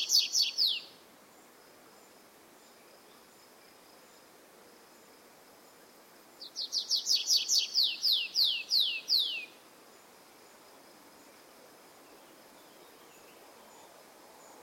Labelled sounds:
Tree Pipit (Anthus trivialis)
- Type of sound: song